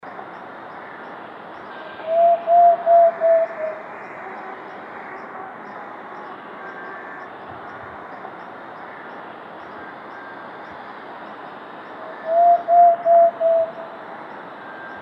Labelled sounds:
Thrush-like Antpitta (Myrmothera campanisona)
- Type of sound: alarm call, call, song
- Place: Rio Chandless, Parque Estadual Chandless, Manoel Urbano, Acre, Brazil
- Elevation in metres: 220
- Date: 2008-02-21 12:00